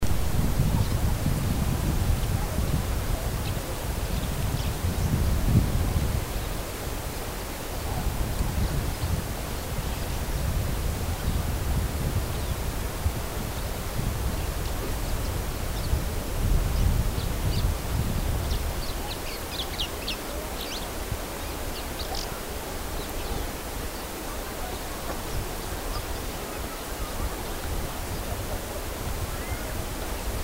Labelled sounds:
Dusky Crag Martin (Ptyonoprogne concolor)
- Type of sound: call, song
- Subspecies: concolor
- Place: Vinyak gorge, Uttarakhand, India
- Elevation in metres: 2500
- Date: 2011-03-04
- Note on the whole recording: Several birds flying around a deep gorge some coming close while singing others not so close